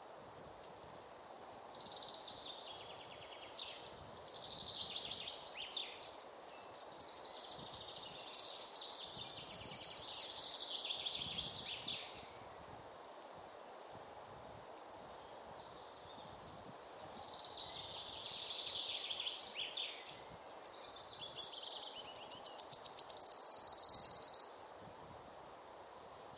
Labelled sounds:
Wood Warbler (Phylloscopus sibilatrix)